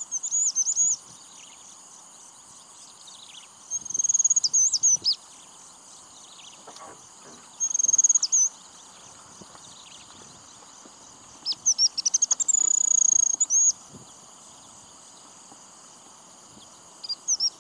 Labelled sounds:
Indochinese Bush Lark (Mirafra erythrocephala)
- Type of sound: song